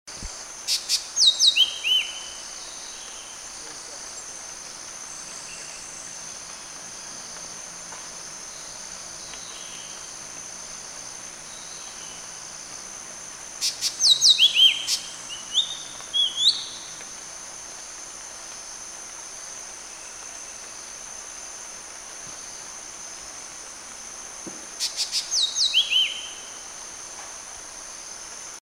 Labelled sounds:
Hair-crested Drongo (Dicrurus hottentottus)
- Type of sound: song
- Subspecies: striatus
- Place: Mindanao: Bislig; PICOP, Philippines
- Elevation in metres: 100
- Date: 2010-04-18
- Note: Probably the same bird as XC268925